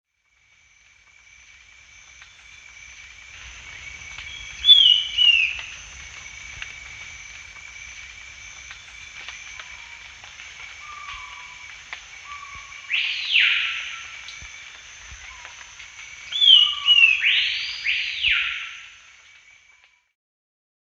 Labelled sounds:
Ringed Antpipit (Corythopis torquatus)
- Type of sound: song
- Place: Madre Selva, Loreto, Peru
- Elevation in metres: 100